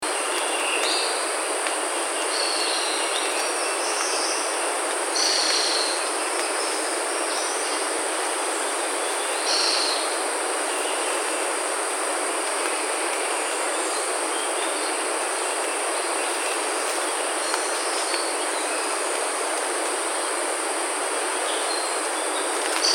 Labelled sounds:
Javan Trogon (Apalharpactes reinwardtii)
- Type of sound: call
- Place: Gunung Halimun National Park, Java, Indonesia
- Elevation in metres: 1000
- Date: 2012-11-03 10:00
- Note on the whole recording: The trogon seemed to be with a mixed bird flock, calling occasionally as it moved away. The call is a downslurred or level trill, lasting just less than 1s